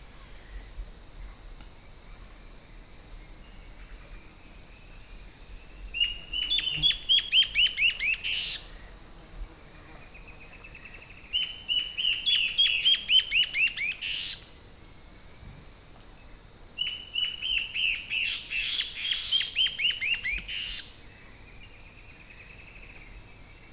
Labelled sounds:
Peruvian Warbling Antbird (Hypocnemis peruviana)
- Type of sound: song